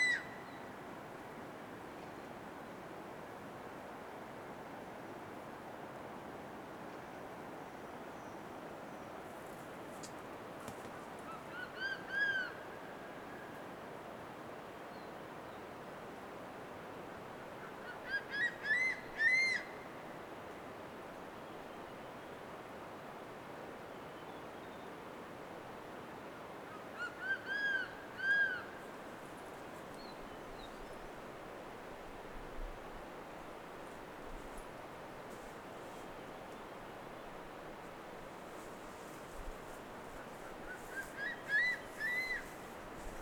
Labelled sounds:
Crested Serpent Eagle (Spilornis cheela)
- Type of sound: song